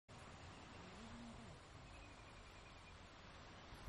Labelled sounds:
Eurasian Whimbrel (Numenius phaeopus)
- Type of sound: call, flight call
- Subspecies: phaeopus
- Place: Foce del fiume Entella, Chiavari-Lavagna (GE), Italy
- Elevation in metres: 0
- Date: 2017-04-08 16:30
- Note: Six individuals on migration